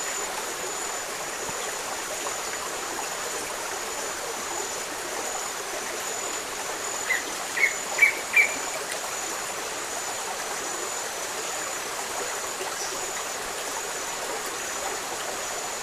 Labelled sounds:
Black Antbird (Cercomacroides serva)
- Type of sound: song